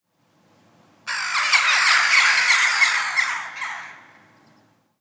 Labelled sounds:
Western Jackdaw (Coloeus monedula)
- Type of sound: call
- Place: Cordes-sur-Ciel, Tarn, Occitanie, France
- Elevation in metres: 280
- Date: 2021-03-05 07:10